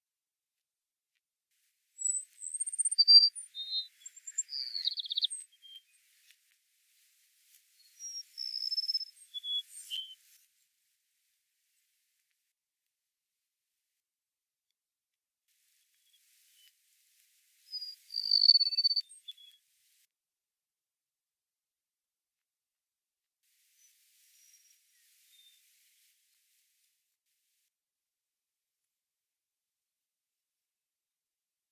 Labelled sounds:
Cassin's Sparrow (Peucaea cassinii)
- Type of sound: song